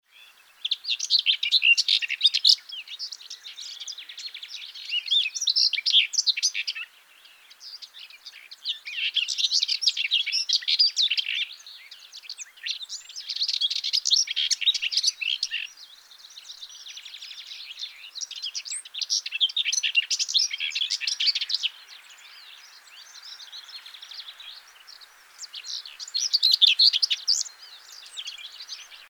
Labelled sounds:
Common Whitethroat (Curruca communis)
- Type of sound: song
- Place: El Barco de Ávila - Piedrahíta (Alto Tormes y Valle del Corneja) (near Hoyos del Espino), Ávila, Castilla y León, Spain
- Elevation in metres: 1500
- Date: 2017-04-30 08:00